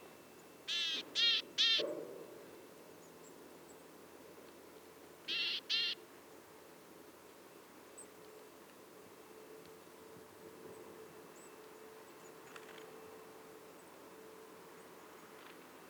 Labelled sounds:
Willow Tit (Poecile montanus)
- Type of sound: call